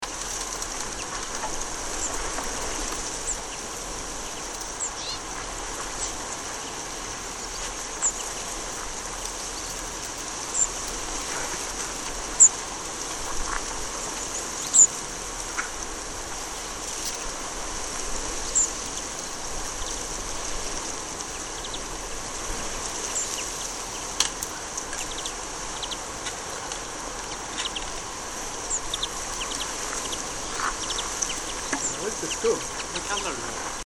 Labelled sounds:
Olive-backed Pipit (Anthus hodgsoni)
- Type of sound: flight call
- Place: Nabben, Falsterbo, Sweden
- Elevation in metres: 0
- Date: 2021-10-28 08:53
- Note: Same as XC683165, but filtered